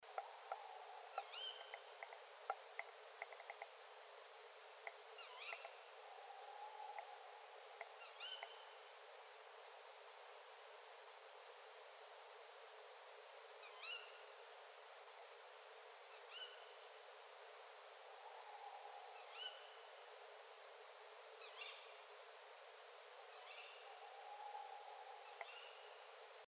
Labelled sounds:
Tawny Owl (Strix aluco)
- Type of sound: call
- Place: Haunstetter Wald, Schwaben, Bayern, Germany
- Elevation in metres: 500
- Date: 2017-04-24 21:00
- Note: Equipment: Olympus WS-822 digital recorder with Audio-technica ATR 6550 shotgun. Point 158, in the back Strix aluco in XC366449